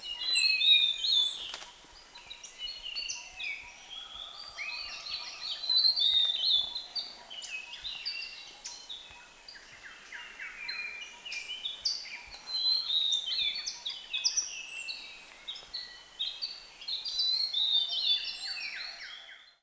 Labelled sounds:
Swynnerton's Robin (Swynnertonia swynnertoni)
- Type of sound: song
- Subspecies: swynnertoni
- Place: Seldomseen, Vumba, Zimbabwe
- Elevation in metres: 1600
- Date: 2018-12-03 07:00